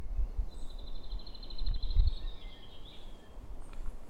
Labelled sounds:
Lesser Whitethroat (Curruca curruca)
- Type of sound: song, song variant
- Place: Mustavuori, Helsinki, Uusimaa, Finland
- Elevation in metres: 20
- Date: 2018-05-21 11:50